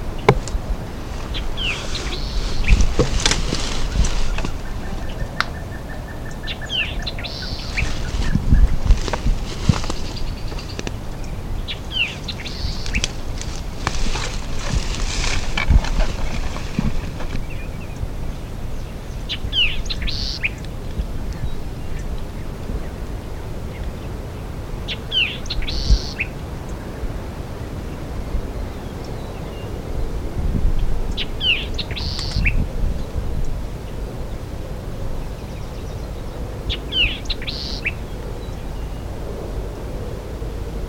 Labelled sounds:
White-eyed Vireo (Vireo griseus)
- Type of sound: song